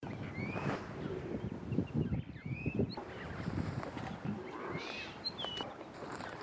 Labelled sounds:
Green-winged Pytilia (Pytilia melba)
- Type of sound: song
- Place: Graaff-Reinet, Western District, Eastern Cape, South Africa
- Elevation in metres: 850
- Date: 2018-08-02 08:30
- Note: Bird recorded from an Acacia tree a distance away. Their calls are usually very soft. Recorded in the early morning on a crisp winter's day